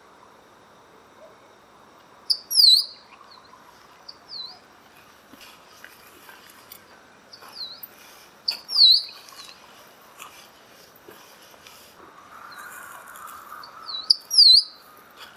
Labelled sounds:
Spot-tailed Nightjar (Hydropsalis maculicaudus)
- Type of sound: song